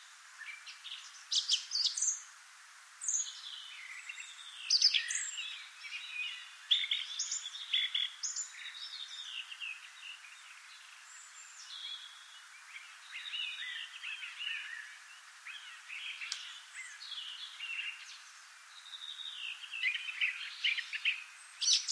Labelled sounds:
Song Thrush (Turdus philomelos)
- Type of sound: song